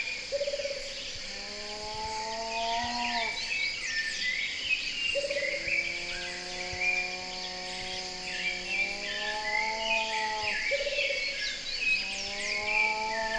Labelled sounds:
Rufescent Tiger Heron (Tigrisoma lineatum)
- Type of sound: song